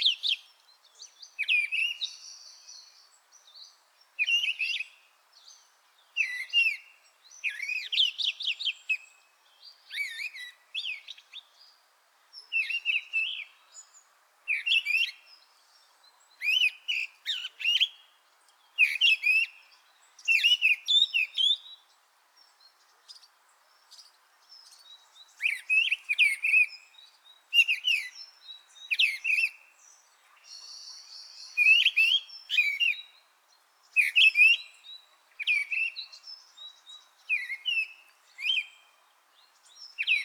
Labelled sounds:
Mistle Thrush (Turdus viscivorus)
- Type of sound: song